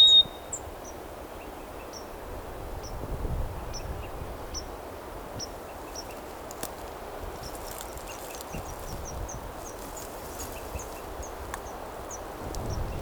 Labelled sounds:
White-throated Sparrow (Zonotrichia albicollis)
- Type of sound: song